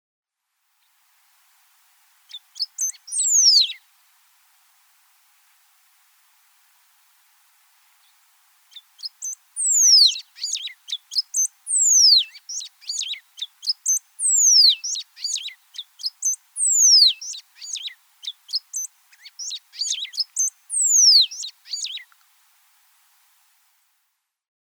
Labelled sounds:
Pampa Finch (Embernagra platensis)
- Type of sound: song
- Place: Parque Nacional do Itatiaia-Rio de Janeiro, Brazil
- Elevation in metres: 2
- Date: 2011-07-13 08:00